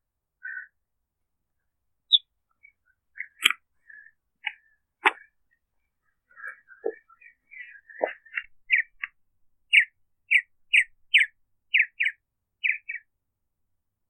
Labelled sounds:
Purple Martin (Progne subis)
- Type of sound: call